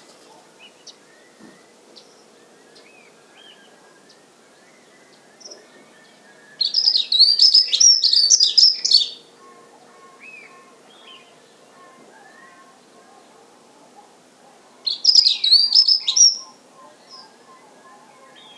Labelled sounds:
Dunnock (Prunella modularis)